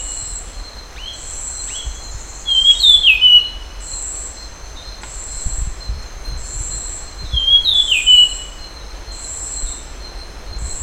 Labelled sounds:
White-breasted Wood Wren (Henicorhina leucosticta)
- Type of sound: call